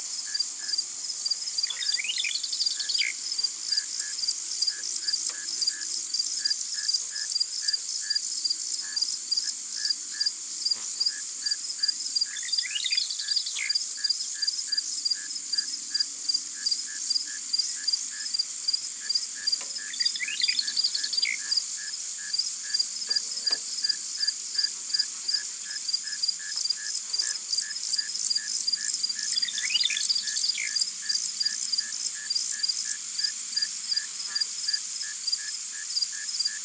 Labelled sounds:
Marsh Wren (Cistothorus palustris)
- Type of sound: song
- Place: Bolivar Peninsula, Galveston County, Texas, United States
- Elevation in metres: 0
- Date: 2022-07-03 20:40